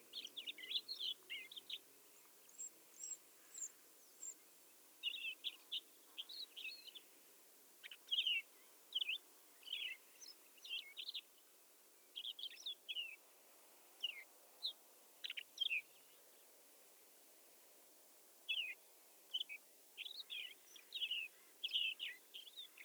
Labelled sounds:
Lapland Longspur (Calcarius lapponicus)